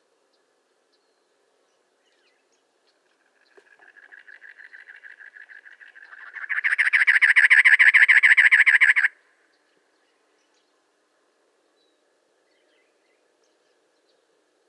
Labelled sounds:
Cactus Wren (Campylorhynchus brunneicapillus)